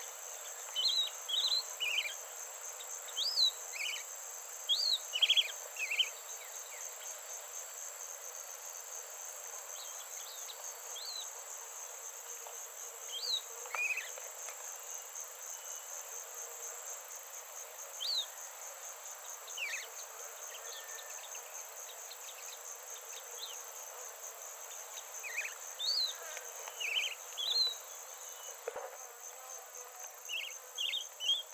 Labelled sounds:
Masked Gnatcatcher (Polioptila dumicola)
- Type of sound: female song?